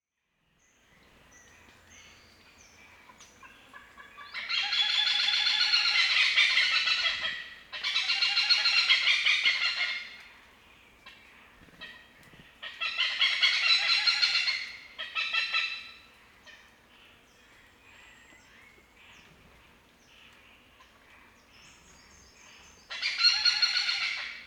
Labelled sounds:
Oriental Pied Hornbill (Anthracoceros albirostris)
- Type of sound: call
- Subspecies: albirostris
- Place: Kaeng Krachan National Park, Ban Krang, KM 15-18, Phetchaburi, Thailand
- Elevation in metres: 320
- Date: 2017-12-11 07:30